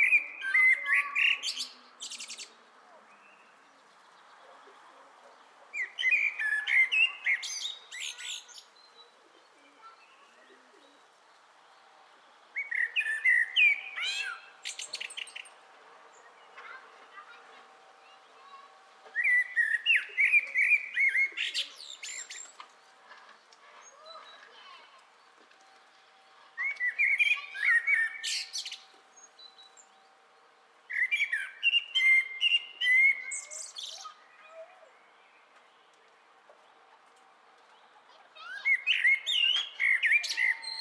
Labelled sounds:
Common Blackbird (Turdus merula)
- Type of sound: song